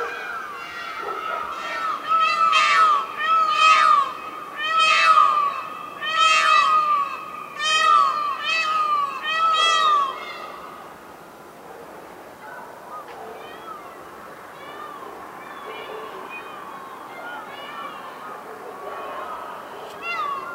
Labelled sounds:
Indian Peafowl (Pavo cristatus)
- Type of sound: song